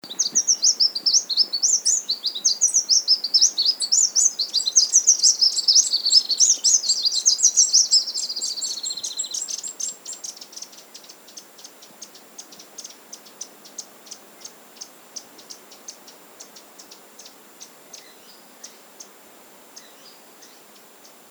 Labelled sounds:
Spectacled Whitestart (Myioborus melanocephalus)
- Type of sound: song
- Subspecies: bolivianus
- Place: Sta Cruz: Camino a Locotal, 2.9 km NNE Mirador de Siberia, Bolivia
- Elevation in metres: 2200
- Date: 2023-01-28 06:42